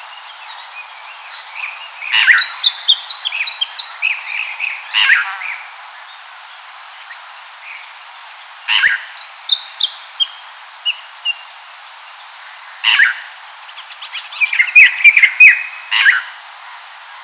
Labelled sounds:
Fork-tailed Drongo (Dicrurus adsimilis)
- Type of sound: call